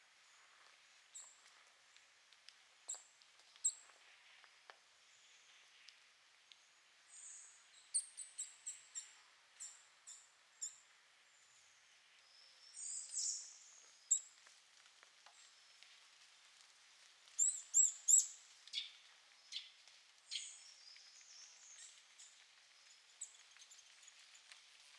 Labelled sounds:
Eurasian Nuthatch (Sitta europaea)
- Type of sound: alarm call, call
- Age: juvenile
- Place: Chassey, Côte-d'Or, Bourgogne-Franche-Comté, France
- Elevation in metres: 320
- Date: 2023-08-07 07:30
- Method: in the hand